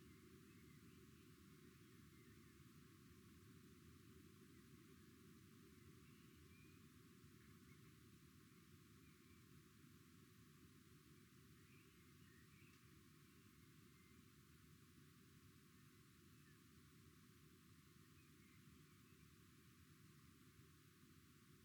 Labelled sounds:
Common Blackbird (Turdus merula)
- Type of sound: dawn song